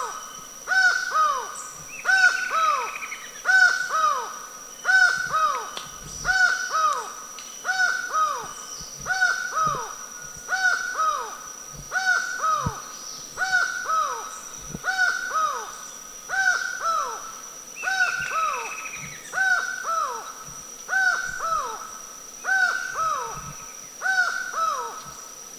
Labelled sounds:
Laughing Falcon (Herpetotheres cachinnans)
- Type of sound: song